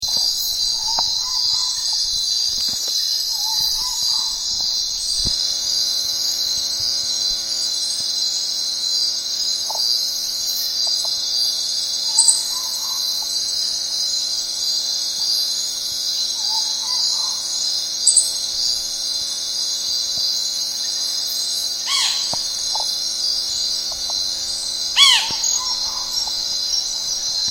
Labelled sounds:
Starry Owlet-nightjar (Aegotheles tatei)
- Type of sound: alarm call
- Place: Ekame Lodge, Elevala River, not far from Kiunga, Western Province, Papua New Guinea
- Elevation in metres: 60
- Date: 2008-08-06 20:00
- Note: A loud alarm call (after playback) at the end. In the beginning a few softer songs.Score for alarm